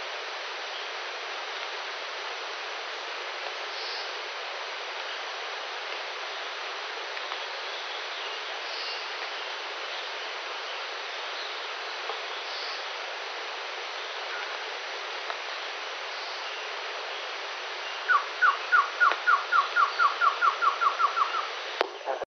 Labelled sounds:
Black Antshrike (Thamnophilus nigriceps)
- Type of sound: song